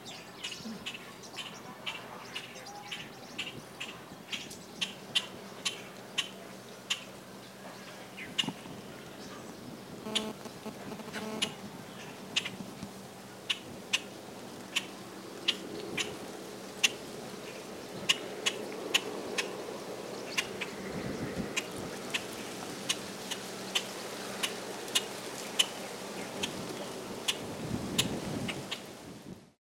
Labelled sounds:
Great-tailed Grackle (Quiscalus mexicanus)
- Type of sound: call